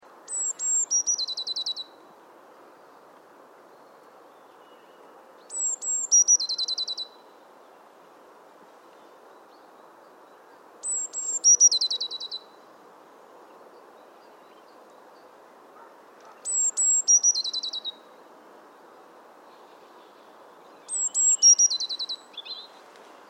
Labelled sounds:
Eurasian Blue Tit (Cyanistes caeruleus)
- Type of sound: song
- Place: Can Jorba_PN Montserrat, Catalunya, Spain
- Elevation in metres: 500
- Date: 2013-03-16 10:28